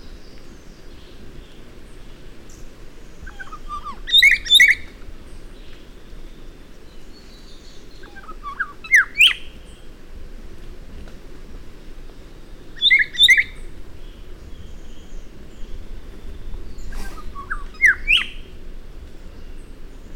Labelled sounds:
Golden-winged Cacique (Cacicus chrysopterus)
- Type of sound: song